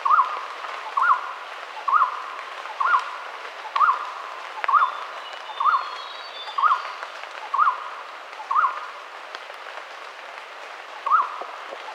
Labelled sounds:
Golden-throated Barbet (Psilopogon franklinii)
- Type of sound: song